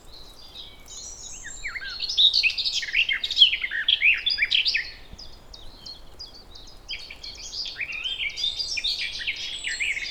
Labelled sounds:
Garden Warbler (Sylvia borin)
- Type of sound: song
- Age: adult
- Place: Arrondissement de Châtellerault (near Chalais), Vienne, Nouvelle-Aquitaine, France
- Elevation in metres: 60
- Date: 2023-06-05 15:30
- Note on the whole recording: Same place and same bird as XC855938